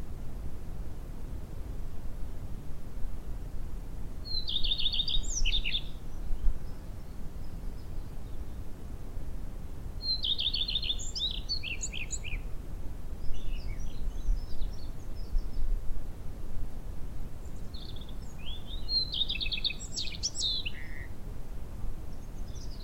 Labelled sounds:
Common Redstart (Phoenicurus phoenicurus)
- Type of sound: song